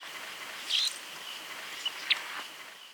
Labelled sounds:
Broad-billed Sandpiper (Calidris falcinellus)
- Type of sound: call
- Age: juvenile
- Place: Hyères, Var, Provence-Alpes-Côte d'Azur, France
- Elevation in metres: 0
- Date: 2017-09-10 07:30